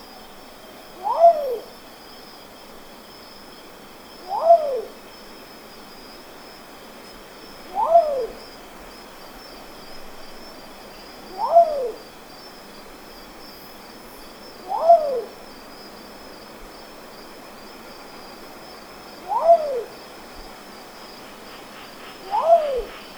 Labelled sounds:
Long-tailed Potoo (Nyctibius aethereus)
- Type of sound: canto